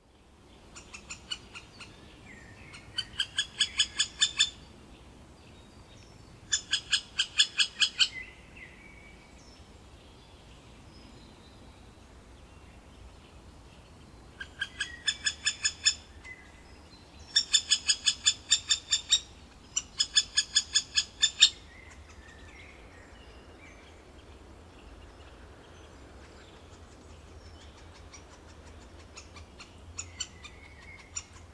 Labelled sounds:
Middle Spotted Woodpecker (Dendrocoptes medius)
- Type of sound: call
- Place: Forêt de Soignes (Belgium), Belgium
- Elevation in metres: 80
- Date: 2012-06-02 10:30